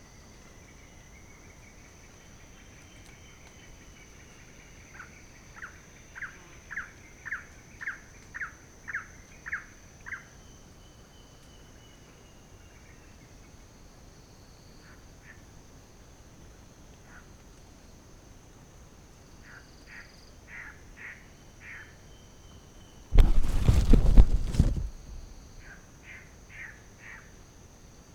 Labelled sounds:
Grey Antbird (Cercomacra cinerascens)
- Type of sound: song